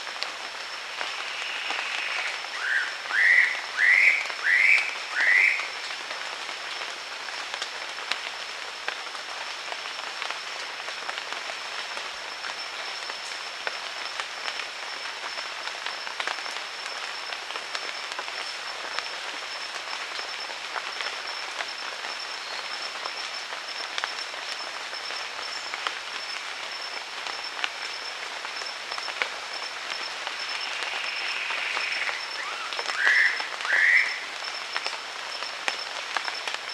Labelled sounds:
Cryptic Treehunter (Cichlocolaptes mazarbarnetti)